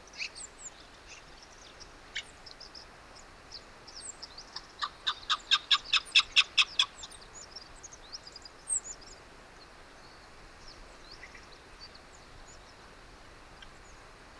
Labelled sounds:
Chukar Partridge (Alectoris chukar)
- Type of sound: call